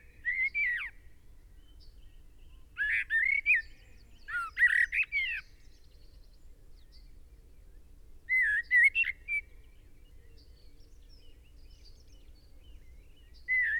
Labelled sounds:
Common Blackbird (Turdus merula)
- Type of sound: song